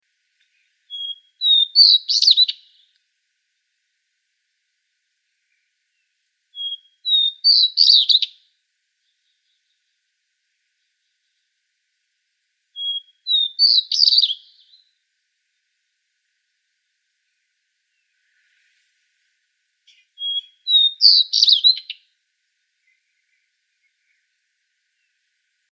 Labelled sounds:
White-bellied Redstart (Luscinia phaenicuroides)
- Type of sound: song
- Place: Wuling Shan Nature Reserve, Hebei Province, China
- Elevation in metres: 1800
- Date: 2021-06-18 20:02